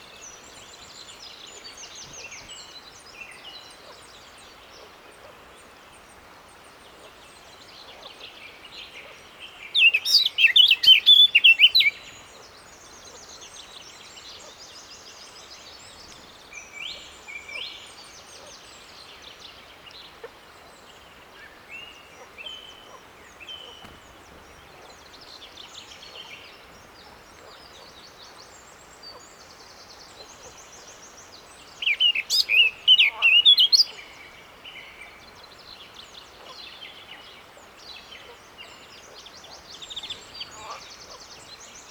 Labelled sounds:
Eurasian Blackcap (Sylvia atricapilla)
- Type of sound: song